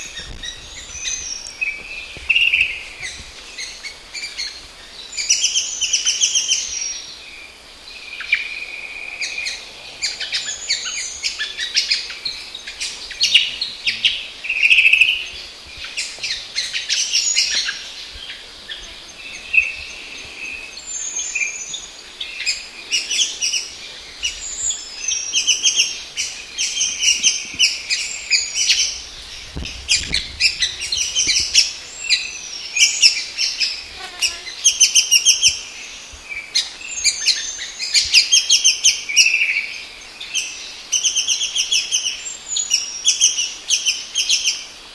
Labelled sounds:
Scaly-breasted Honeyeater (Lichmera squamata)
- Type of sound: call, song
- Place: Damar Island, Southwest Maluku, Indonesia
- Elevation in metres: 320
- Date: 2014-10-16 12:30